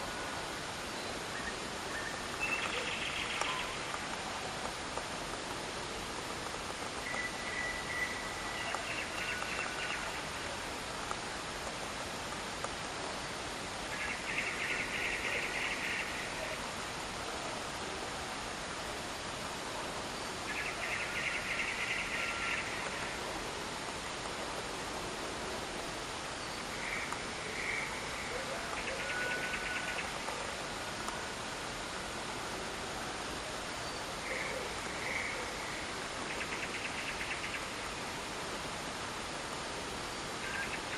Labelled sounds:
Thrush Nightingale (Luscinia luscinia)
- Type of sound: song